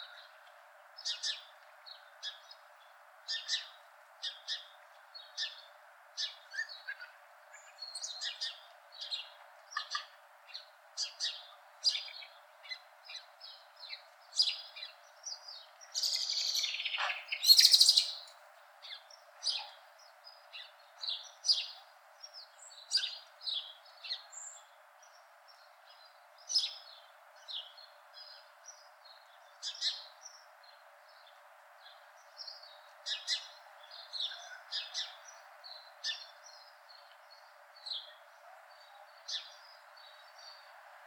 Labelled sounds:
Eurasian Tree Sparrow (Passer montanus)
- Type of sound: song